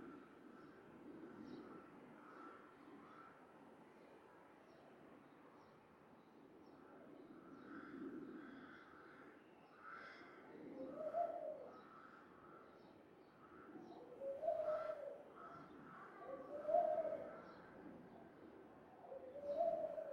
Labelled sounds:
Laughing Dove (Spilopelia senegalensis)
- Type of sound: song